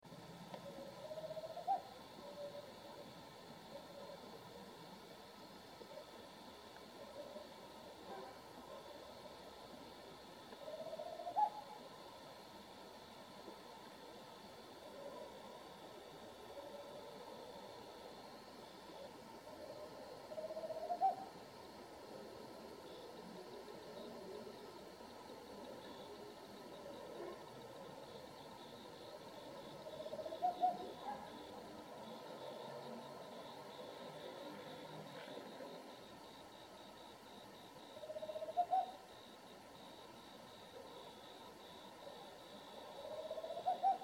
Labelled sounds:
Tropical Screech Owl (Megascops choliba)
- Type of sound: song
- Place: Fusagasugá, Cundinamarca, Barrio Manila, Colombia
- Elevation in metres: 1700
- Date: 2020-09-16 23:00
- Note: I cut five seconds between sounds